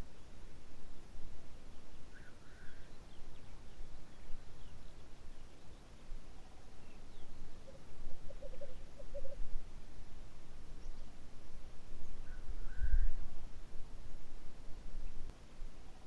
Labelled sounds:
Black Grouse (Lyrurus tetrix)